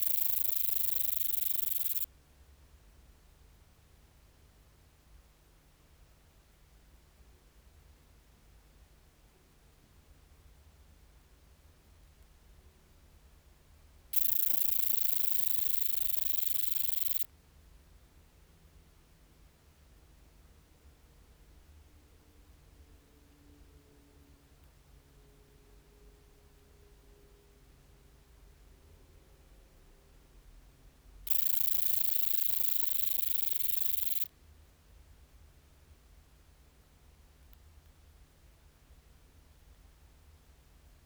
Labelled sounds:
Anonconotus alpinus
- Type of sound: calling song